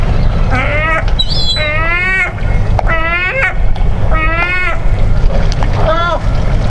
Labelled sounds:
Yellow-legged Gull (Larus michahellis)
- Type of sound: call, song
- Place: L'Ametlla de Mar, Tarragona, Catalunya, Spain
- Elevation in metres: 0
- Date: 2023-10-11 18:00